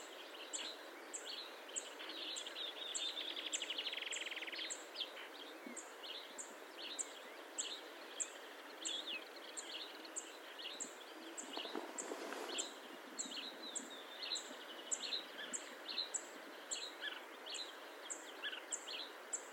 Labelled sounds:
Tschudi's Tapaculo (Scytalopus acutirostris)
- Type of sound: song